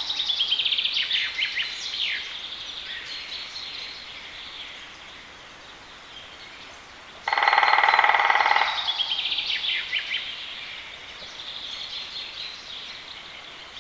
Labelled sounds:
Lesser Spotted Woodpecker (Dryobates minor)
- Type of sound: drumming